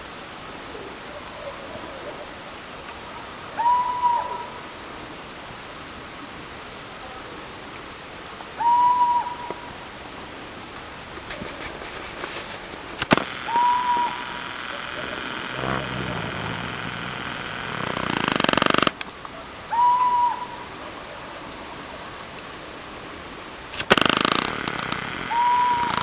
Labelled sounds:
Little Owl (Athene noctua)
- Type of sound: song